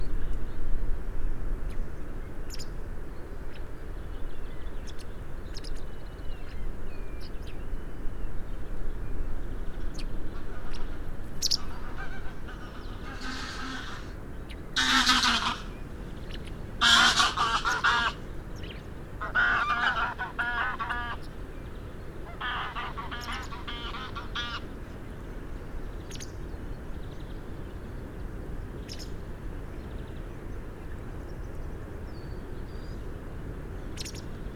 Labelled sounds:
White Wagtail (Motacilla alba)
- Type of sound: flight call
- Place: Dervaig, Argyll and Bute, Scotland, United Kingdom
- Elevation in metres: 0
- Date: 2013-04-15 07:57
- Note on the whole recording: Pied wagtail flight call ... not filtered ... parabolic